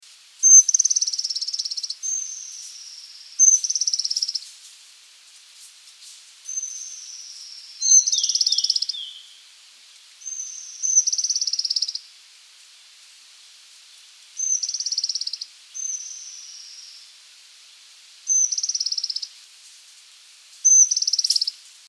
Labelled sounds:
Yellow-throated Woodland Warbler (Phylloscopus ruficapilla)
- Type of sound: song
- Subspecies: ochrogularis
- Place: Vicongwa Camp area, Udzungwa NP, Iringa Region, Tanzania
- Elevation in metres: 2300
- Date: 2017-10-08 11:07